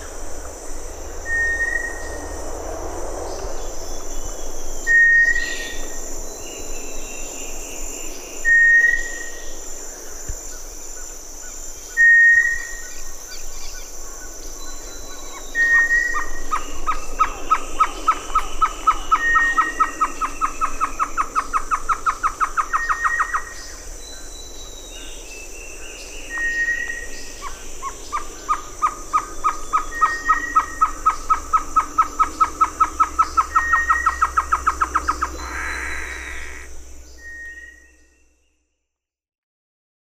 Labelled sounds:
Great Antshrike (Taraba major)
- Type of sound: song